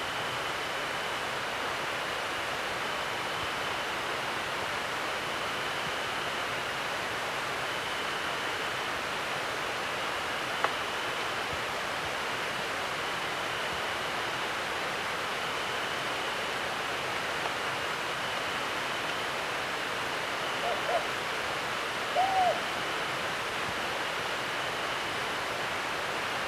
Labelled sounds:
Rufous-banded Owl (Strix albitarsis)